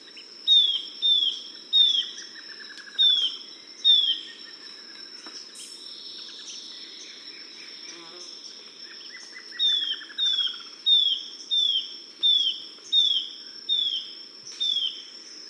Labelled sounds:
Alagoas Antwren (Myrmotherula snowi)
- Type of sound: song
- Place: Murici Serra de Ouro, Alagoas, Brazil
- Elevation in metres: 480
- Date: 2017-03-10 07:00